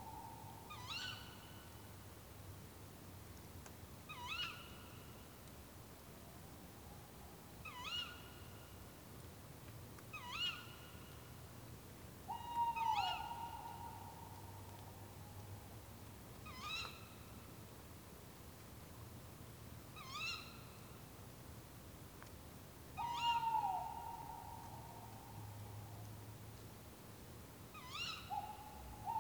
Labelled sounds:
Tawny Owl (Strix aluco)